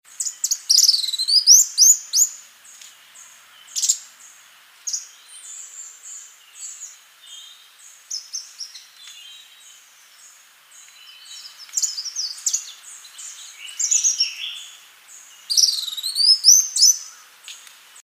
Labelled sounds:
Marble-faced Bristle Tyrant (Pogonotriccus ophthalmicus)
- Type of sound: song
- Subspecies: purus
- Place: Henri Pittier NP, Aragua, Venezuela
- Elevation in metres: 1100
- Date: 2009-02-26